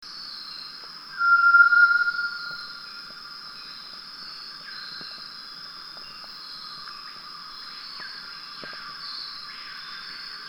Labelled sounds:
Solitary Tinamou (Tinamus solitarius)
- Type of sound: song
- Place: RPPN Estação Veracel, Porto Seguro, Bahia, Brazil
- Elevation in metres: 90
- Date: 2017-08-13 07:00
- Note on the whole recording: FCF2285 - Fonoteca Casa da Floresta